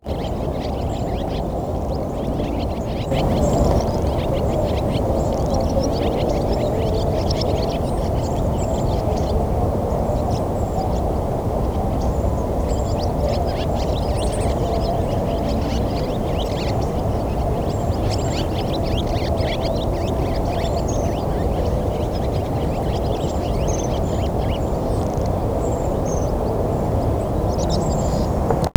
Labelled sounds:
Barn Swallow (Hirundo rustica)
- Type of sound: flight call
- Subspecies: erythrogaster
- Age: adult
- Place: Parque Ecológico de Xochimilco, Mexico
- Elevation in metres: 2200
- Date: 2024-02-10 08:00